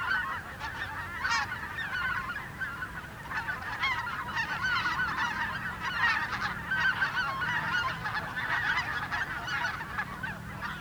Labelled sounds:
Greater White-fronted Goose (Anser albifrons)
- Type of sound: flight call